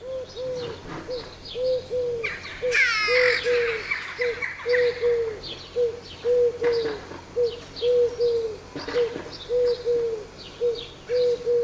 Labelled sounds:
Eurasian Collared Dove (Streptopelia decaocto)
- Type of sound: song
- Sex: male
- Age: adult
- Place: Dalgången 23, Karlshamn, Blekinge län, Sweden
- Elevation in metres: 20
- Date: 2021-06-03 17:30